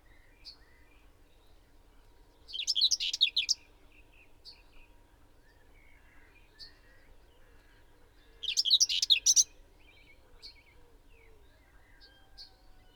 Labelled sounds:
Common Whitethroat (Curruca communis)
- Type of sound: song